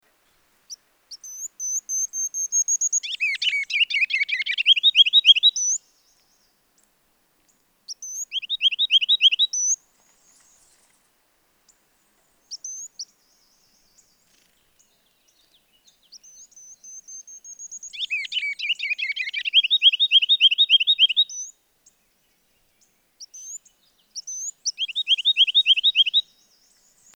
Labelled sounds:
Ruby-crowned Kinglet (Corthylio calendula)
- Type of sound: call, song
- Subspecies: calendula
- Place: Whyte Road, Lake Co., Minnesota, United States
- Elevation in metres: 575
- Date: 2012-06-05 15:00
- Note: calls and song from the same bird as XC104679, in response to playback